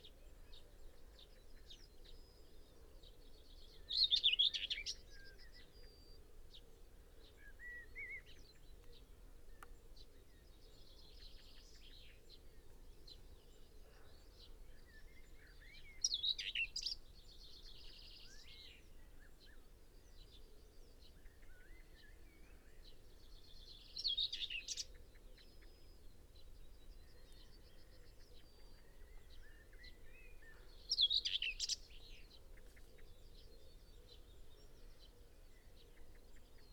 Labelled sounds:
Common Whitethroat (Curruca communis)
- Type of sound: song